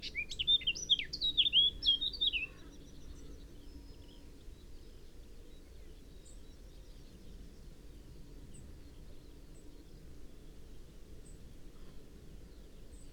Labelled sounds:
Eurasian Blackcap (Sylvia atricapilla)
- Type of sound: song
- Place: Ryedale District (near Helperthorpe), North Yorkshire, England, United Kingdom
- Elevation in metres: 80
- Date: 2017-06-22 06:10